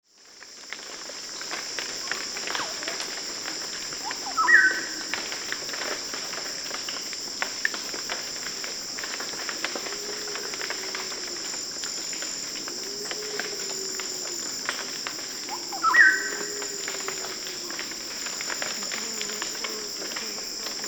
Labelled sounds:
Dusky-brown Oriole (Oriolus phaeochromus)
- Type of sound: song
- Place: Lolobata National Park, Binagara Halmahera, Indonesia
- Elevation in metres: 190
- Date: 2015-01-03 08:33